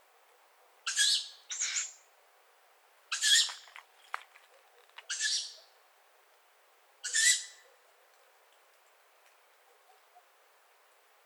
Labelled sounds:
Tawny Owl (Strix aluco)
- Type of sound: begging call